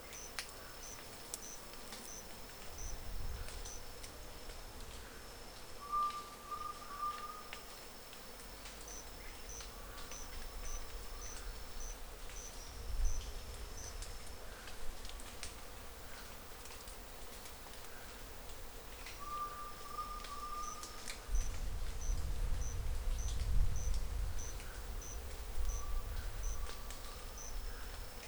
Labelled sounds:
Undulated Tinamou (Crypturellus undulatus)
- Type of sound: song